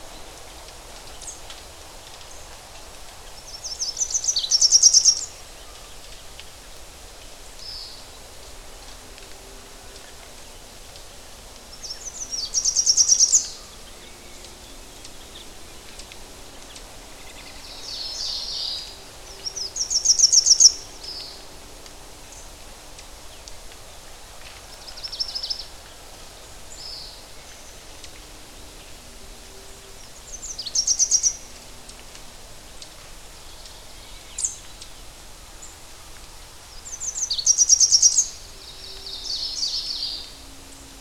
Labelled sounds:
Pink-headed Warbler (Cardellina versicolor)
- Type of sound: song